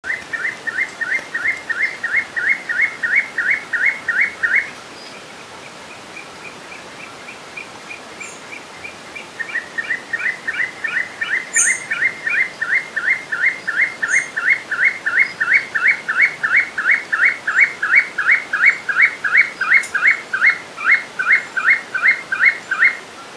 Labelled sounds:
Spotted Puffbird (Bucco tamatia)
- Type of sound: song
- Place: Porto Franco, Maranhão Ecopousada Brasil, Brazil
- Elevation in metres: 280
- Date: 2018-07-14 16:59